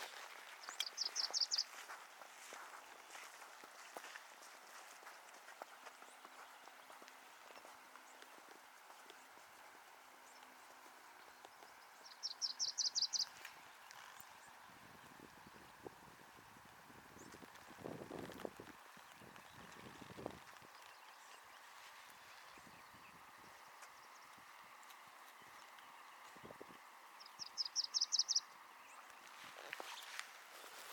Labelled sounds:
Wilson's Warbler (Cardellina pusilla)
- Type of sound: song
- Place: Dumont Lake, Grand County, Colorado, United States
- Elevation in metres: 2900
- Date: 2017-06-03 10:30
- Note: Aspen grove. Recording high-pass filtered